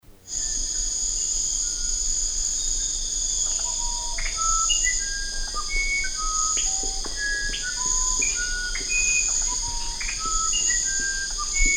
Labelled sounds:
Musician Wren (Cyphorhinus arada)
- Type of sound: song
- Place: Reserva Extrativista Alto Juruá. Pedra Pintada, Brazil
- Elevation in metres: 240
- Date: 1999-09-17 17:15
- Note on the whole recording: Trail behind settlement - várzea forest - after playback of recording from SE Peru